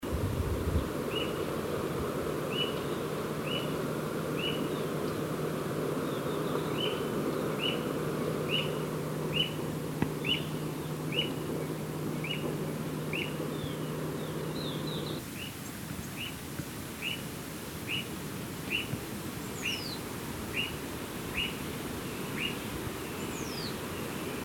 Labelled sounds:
Squirrel Cuckoo (Piaya cayana)
- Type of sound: song
- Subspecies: mesura
- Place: Zamora-Chinchipe: Chinapinza at 1700 m, Ecuador
- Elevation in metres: 1700
- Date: 1990-09-14